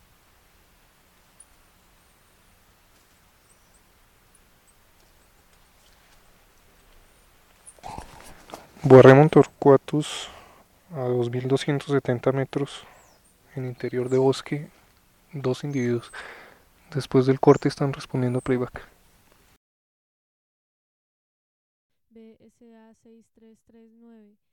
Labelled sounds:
Grey-browed Brushfinch (Arremon assimilis)